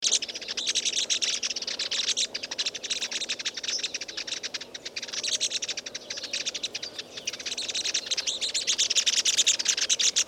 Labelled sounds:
Bronze Mannikin (Spermestes cucullata)
- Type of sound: call
- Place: Goromonzi, Mashonaland East Province, Zimbabwe
- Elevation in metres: 1300
- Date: 2018-06-03 09:30